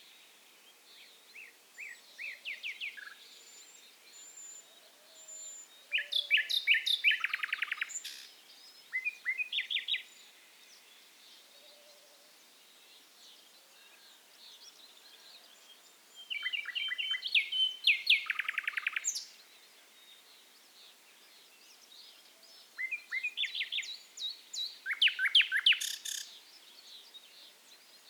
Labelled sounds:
Common Nightingale (Luscinia megarhynchos)
- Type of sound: song